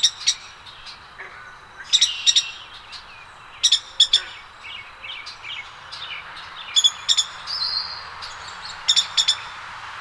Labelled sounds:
Virginia Rail (Rallus limicola)
- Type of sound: call